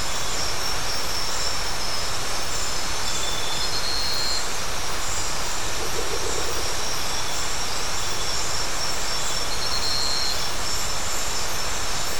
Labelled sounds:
Band-bellied Owl (Pulsatrix melanota)
- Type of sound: song